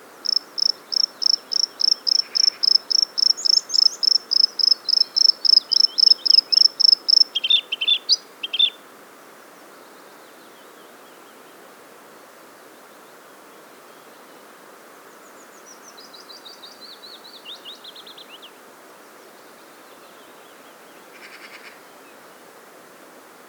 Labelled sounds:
Bluethroat (Luscinia svecica)
- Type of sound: song